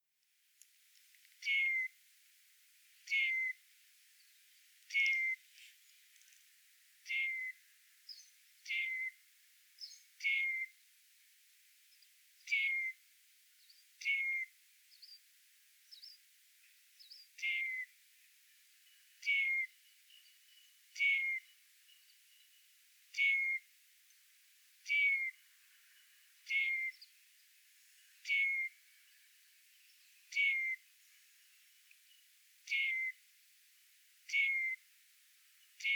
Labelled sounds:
Great Grey Shrike (Lanius excubitor)
- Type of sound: call
- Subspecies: koenigi
- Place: Abona (near Arona), Santa Cruz de Tenerife, Canarias, Spain
- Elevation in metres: 30
- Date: 2016-02-19 10:00
- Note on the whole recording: high pass filter 2000hz